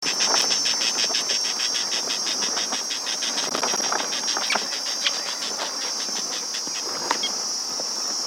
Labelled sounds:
Lesser Grey Shrike (Lanius minor)
- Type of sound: alarm call
- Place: Benfontijn Gamereserve, Lejweleputswa, Free State, South Africa
- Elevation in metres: 1200
- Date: 2013-01-20
- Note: Bird was loudly alarming low from a tree and was joined by other species, probably it was for a snake